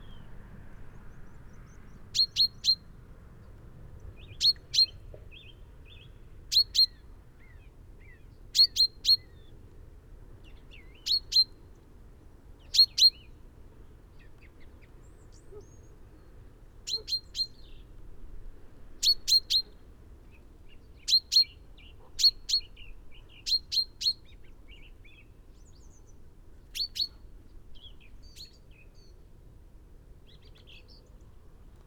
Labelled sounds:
Common Chaffinch (Fringilla coelebs)
- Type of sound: call
- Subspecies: coelebs
- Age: adult
- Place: Ryedale Ditrict, (near Helperthorpe), North Yorkshire, England, United Kingdom
- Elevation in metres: 80
- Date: 2021-03-12 07:20